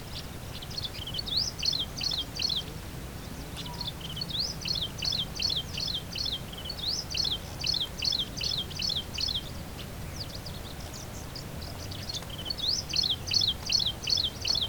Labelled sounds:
Jungle Prinia (Prinia sylvatica)
- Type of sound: song